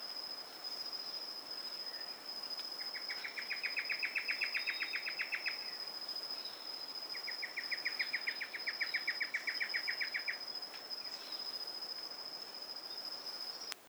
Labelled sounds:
Black-hooded Antwren (Formicivora erythronotos)
- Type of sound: song